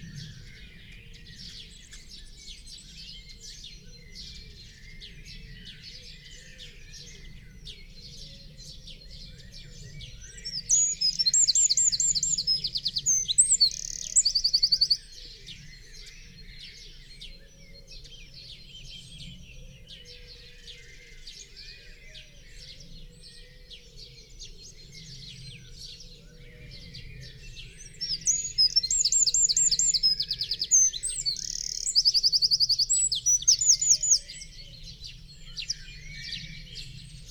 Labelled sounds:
Eurasian Wren (Troglodytes troglodytes)
- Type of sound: song